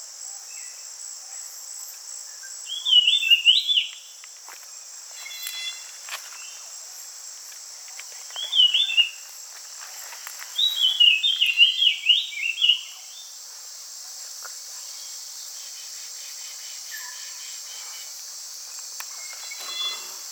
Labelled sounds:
Cream-throated White-eye (Zosterops atriceps)
- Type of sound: call